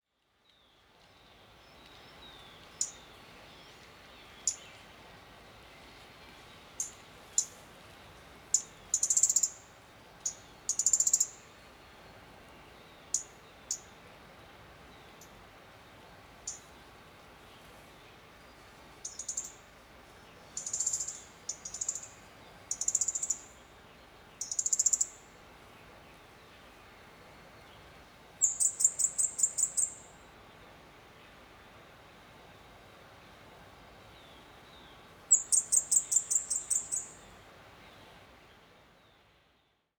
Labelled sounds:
Fire-breasted Flowerpecker (Dicaeum ignipectus)
- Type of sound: call, song
- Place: Heilongtan Park, Kunming, Yunnan, China
- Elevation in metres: 2000
- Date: 2023-07-13 08:16